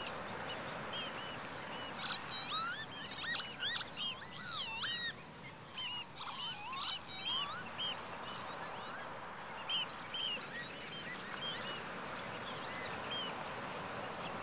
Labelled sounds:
Northern Lapwing (Vanellus vanellus)
- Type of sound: nocturnal flight call